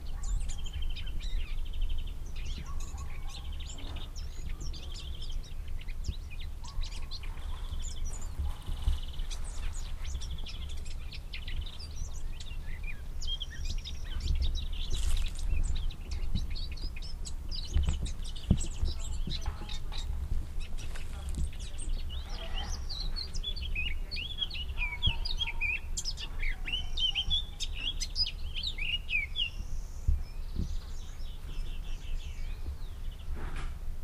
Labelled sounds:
Eurasian Blackcap (Sylvia atricapilla)